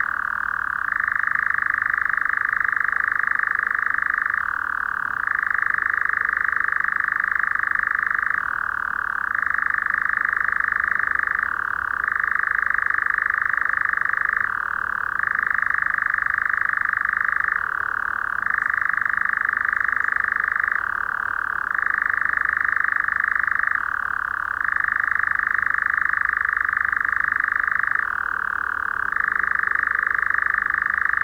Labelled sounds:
European Nightjar (Caprimulgus europaeus)